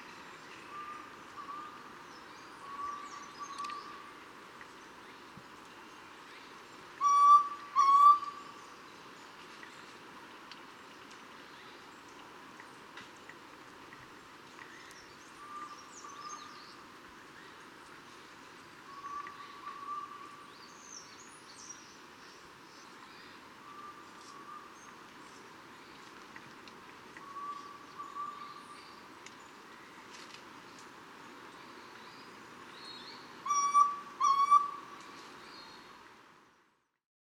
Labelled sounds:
White-throated Antpitta (Grallaria albigula)
- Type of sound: song